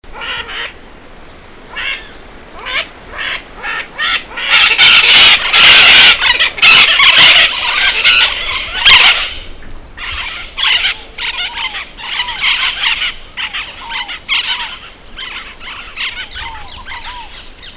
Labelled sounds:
Blue-crowned Parakeet (Thectocercus acuticaudatus)
- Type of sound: flight call, song
- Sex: female, male
- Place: Nossa Senhora do Livramento, Mato Grosso, Brazil
- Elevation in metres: 130
- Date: 2014-03-28 06:00